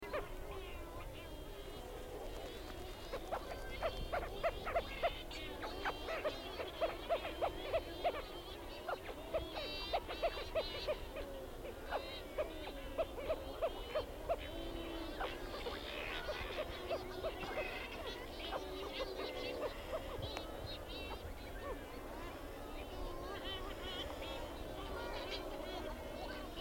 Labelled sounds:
White-faced Storm Petrel (Pelagodroma marina)
- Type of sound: call
- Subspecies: hypoleuca
- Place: Selvagem Grande, Ilhas Selvagens, Portugal
- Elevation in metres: 100
- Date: 2016-04-02 02:00
- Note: Calling from inside the nesthole